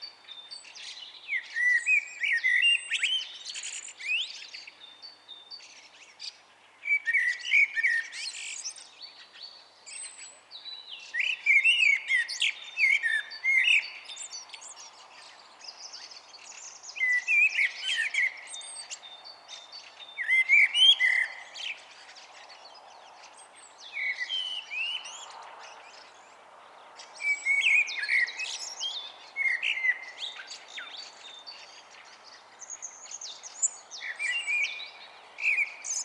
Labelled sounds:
Common Blackbird (Turdus merula)
- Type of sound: song